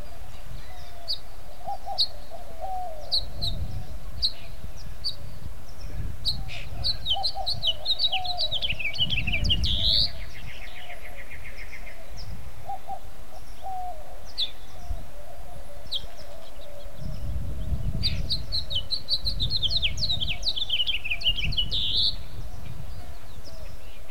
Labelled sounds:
House Finch (Haemorhous mexicanus)